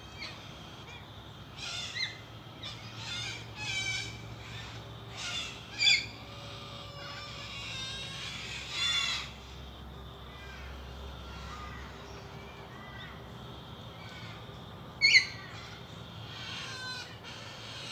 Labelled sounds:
Little Corella (Cacatua sanguinea)
- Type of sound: call